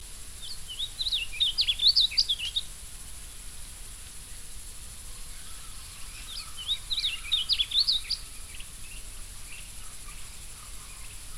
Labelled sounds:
Grey-crowned Yellowthroat (Geothlypis poliocephala)
- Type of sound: song
- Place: Canyon del Sumidero, Chiapas, Mexico
- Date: 2003-04-15 11:00
- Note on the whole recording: ID certainty 100%. (Archiv. tape 167 side B track 29 seq. A)